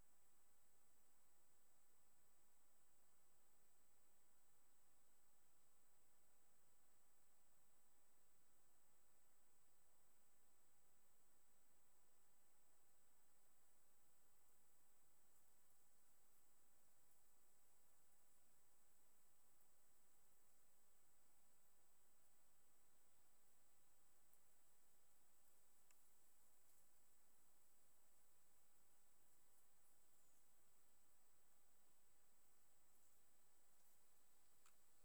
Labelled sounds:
Speckled Bush-cricket (Leptophyes punctatissima)
- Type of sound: calling song